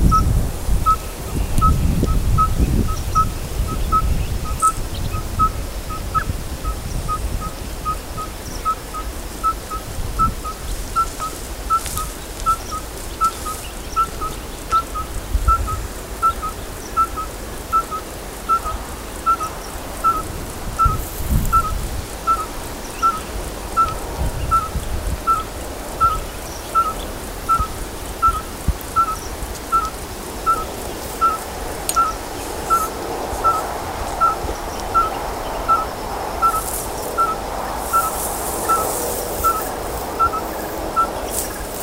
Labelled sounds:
Yellow-fronted Tinkerbird (Pogoniulus chrysoconus)
- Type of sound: song